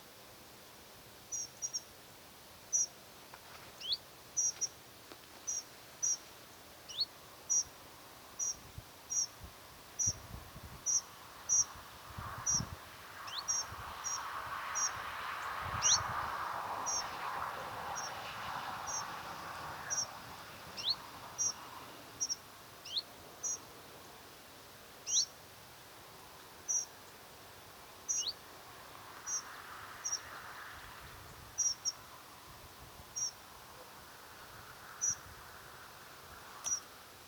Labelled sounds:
Dunnock (Prunella modularis)
- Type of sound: call